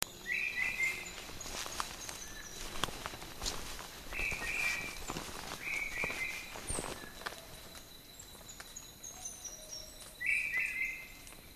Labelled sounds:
Brown Tinamou (Crypturellus obsoletus)
- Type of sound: song
- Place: Urpuma, Sandillani, PNN Cotapata, La Paz, Bolivia
- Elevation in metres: 1950